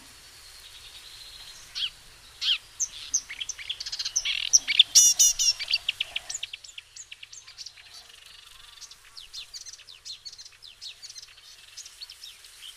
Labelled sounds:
Marsh Warbler (Acrocephalus palustris)
- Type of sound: song